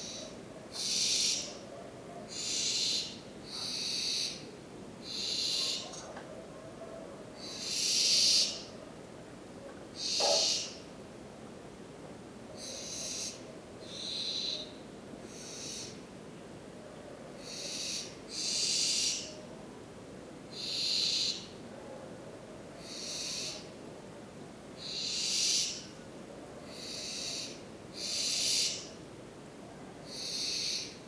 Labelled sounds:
Western Barn Owl (Tyto alba)